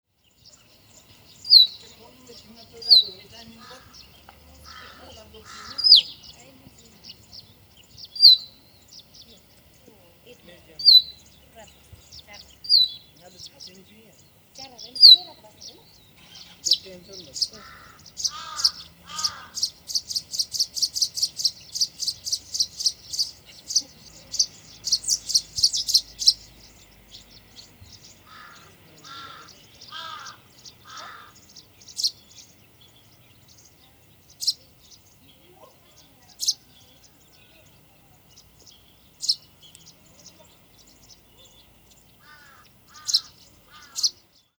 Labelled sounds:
Russet Sparrow (Passer cinnamomeus)
- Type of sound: call
- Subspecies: cinnamomeus
- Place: Gangtey Palace, Paro, Bhutan
- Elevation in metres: 2300
- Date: 2018-06-04 08:30